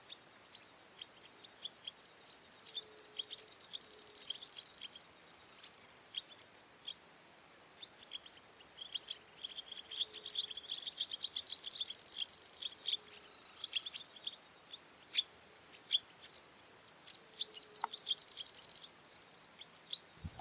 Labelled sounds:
Straight-billed Reedhaunter (Limnoctites rectirostris)
- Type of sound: song
- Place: Candiota, Rio Grande do Sul, Brazil
- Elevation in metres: 130
- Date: 2014-05-25 10:00